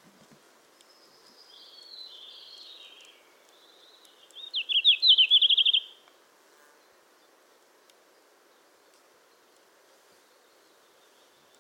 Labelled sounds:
Red-flanked Bluetail (Tarsiger cyanurus)
- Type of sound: song